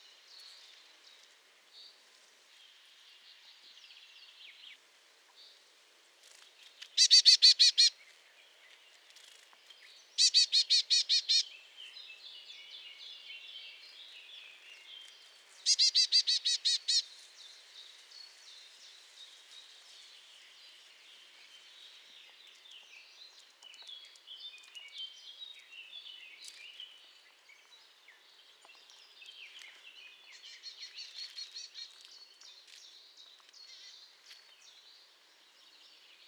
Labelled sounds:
Willow Tit (Poecile montanus)